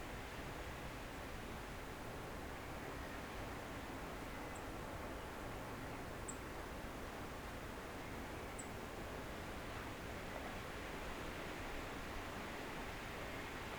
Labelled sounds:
Song Thrush (Turdus philomelos)
- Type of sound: nocturnal flight call
- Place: Minnertsga, Waadhoeke, Friesland, Netherlands
- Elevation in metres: 0
- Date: 2022-07-06 04:00